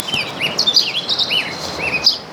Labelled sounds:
Black-headed Grosbeak (Pheucticus melanocephalus)
- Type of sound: call
- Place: Dorostkar Park (near Reno), Washoe County, Nevada, United States
- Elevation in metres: 1400
- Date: 2017-05-01 16:03